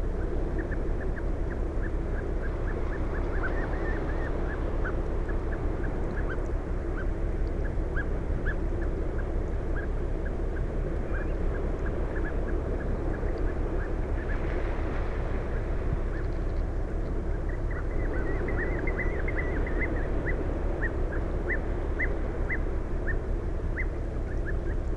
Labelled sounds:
Common Ringed Plover (Charadrius hiaticula)
- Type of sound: nocturnal flight call